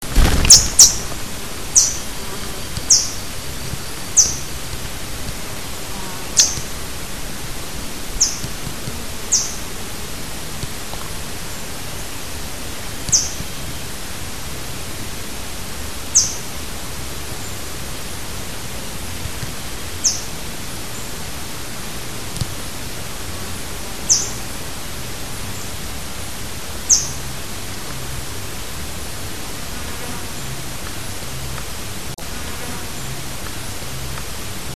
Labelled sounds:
Rusty-winged Barbtail (Premnornis guttuliger)
- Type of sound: call
- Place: El Talisman, San Vicente, Yariguies, Santander, Colombia
- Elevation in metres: 2000
- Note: ref: Donegan TM, Avendaño JE, Briceño ER & Huertas BC. 2007. Bird range extensions with taxonomic and ecological notes from Serranía de los Yariguíes, Colombias new National Park. Bulletin of the British Ornithologists' Club 127(3): 172-213